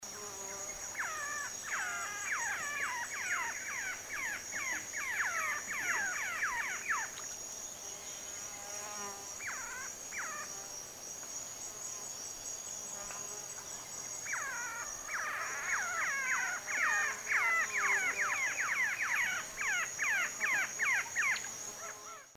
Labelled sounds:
Black-crested Antshrike (Sakesphorus canadensis)
- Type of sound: call
- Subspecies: loretoyacuensis
- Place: Anavilhanas Archipelago, Brazil
- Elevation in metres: 16
- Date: 2001-07-01 06:49
- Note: Edge of flooded igapó forest. Natural calls by pair